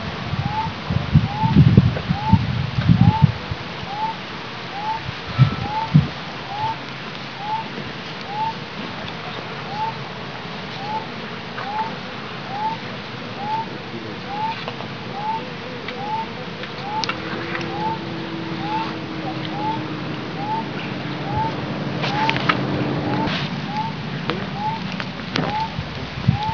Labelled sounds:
Red-chested Flufftail (Sarothrura rufa)
- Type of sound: call